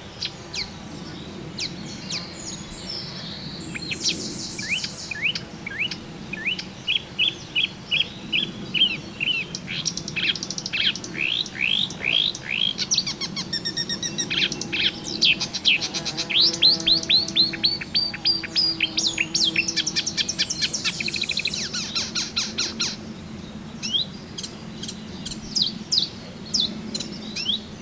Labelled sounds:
Marsh Warbler (Acrocephalus palustris)
- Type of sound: song